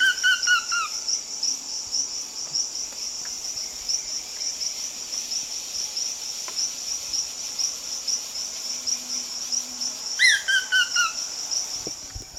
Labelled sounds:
Rufous Twistwing (Cnipodectes superrufus)